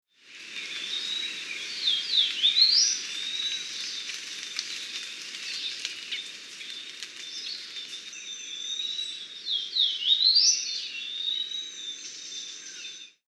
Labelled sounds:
Golden-crowned Warbler (Basileuterus culicivorus)
- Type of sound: song
- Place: Las Heliconias Lodge, Alajuela, Costa Rica
- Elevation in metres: 800
- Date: 2010-03-25 06:10